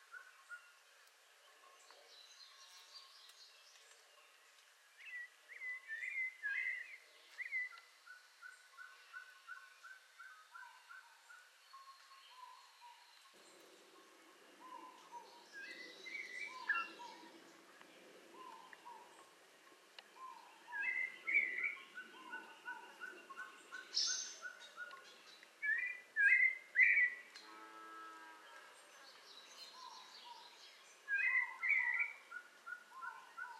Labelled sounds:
Rufous-backed Thrush (Turdus rufopalliatus)
- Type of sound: song